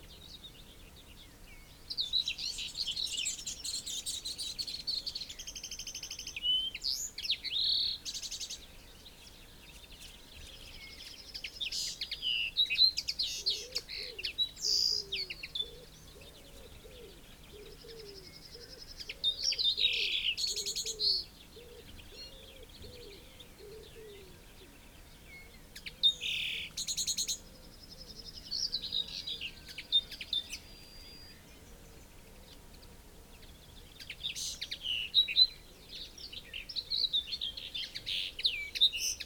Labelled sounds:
Common Linnet (Linaria cannabina)
- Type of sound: song
- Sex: male
- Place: Ryedale District (near Helperthorpe), North Yorkshire, England, United Kingdom
- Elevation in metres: 80
- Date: 2014-07-07 05:33
- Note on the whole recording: Linnet song ... not filtered ... open lavalier mics fastened to bush ... background noise ... time edited